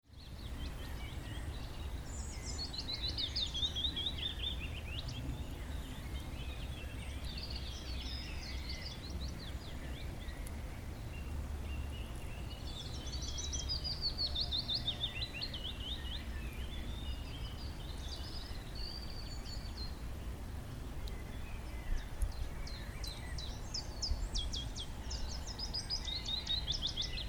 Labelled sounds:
Willow Warbler (Phylloscopus trochilus)
- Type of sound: song
- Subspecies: trochilus
- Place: Marais de l'Etournel, Pougny, Ain, France
- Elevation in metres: 340
- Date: 2008-04-15